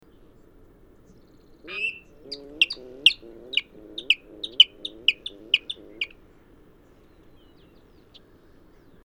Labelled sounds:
Austral Rail (Rallus antarcticus)
- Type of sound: song
- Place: PN Torres del Paine, XII Region, Chile
- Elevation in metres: 150
- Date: 2011-10-28 11:00